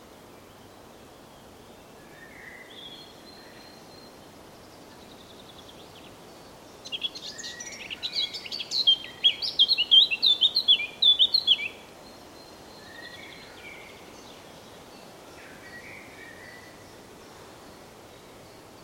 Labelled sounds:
Eurasian Blackcap (Sylvia atricapilla)